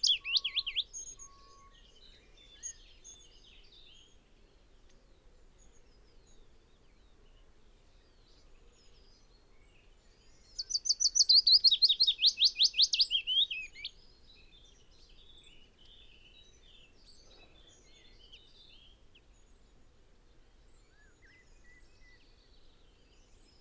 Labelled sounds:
Willow Warbler (Phylloscopus trochilus)
- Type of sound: song